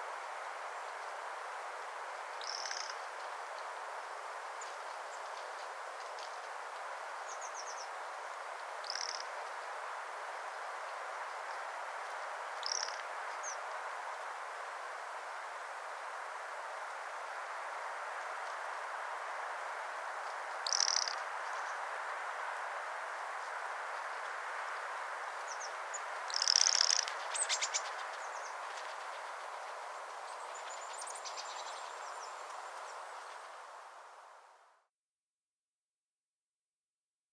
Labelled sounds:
Mistle Thrush (Turdus viscivorus)